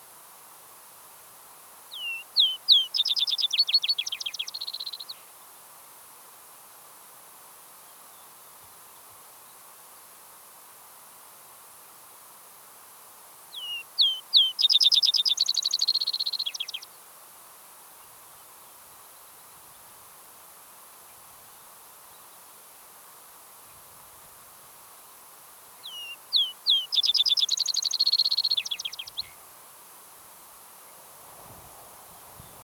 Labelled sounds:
Vesper Sparrow (Pooecetes gramineus)
- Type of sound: song